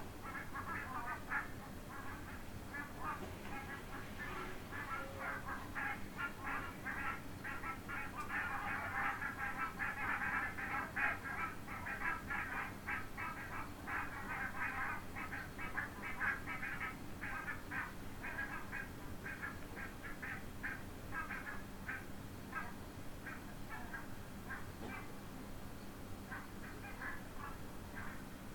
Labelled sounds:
Barnacle Goose (Branta leucopsis)
- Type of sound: nocturnal flight call